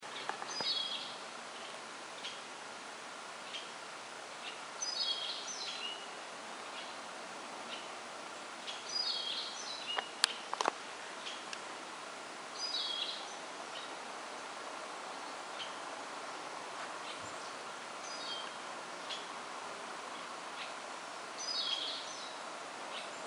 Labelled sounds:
Orange-billed Nightingale-Thrush (Catharus aurantiirostris)
- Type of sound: song
- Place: Santuario Bosque de Niebla, Mexico
- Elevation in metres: 1400
- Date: 2017-04-28 12:35
- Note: Solo una parte del canto en notas separadas